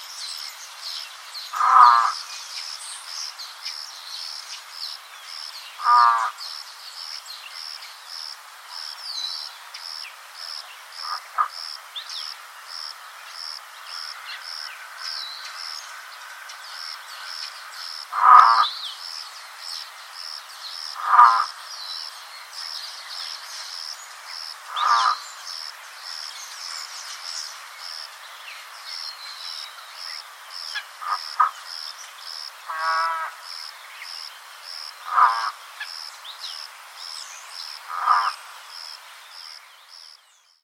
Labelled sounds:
African Spoonbill (Platalea alba)
- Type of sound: call